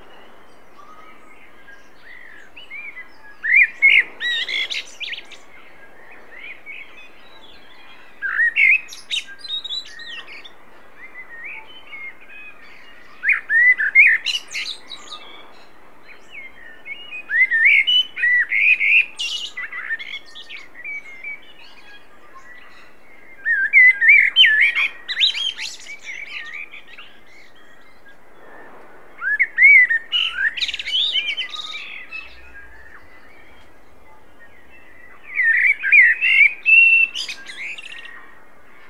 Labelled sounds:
Common Blackbird (Turdus merula)
- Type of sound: song